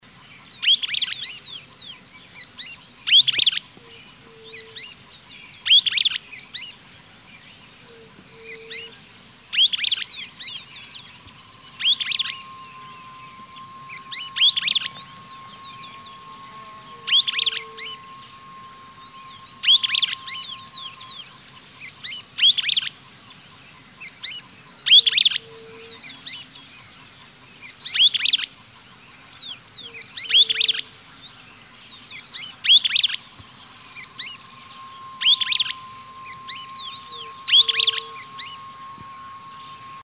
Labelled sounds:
Streaked Flycatcher (Myiodynastes maculatus)
- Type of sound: dawnsong
- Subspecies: solitarius
- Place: Salta: Quebrada de la Horqueta 1, Argentina
- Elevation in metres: 1021
- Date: 2017-12-09 06:12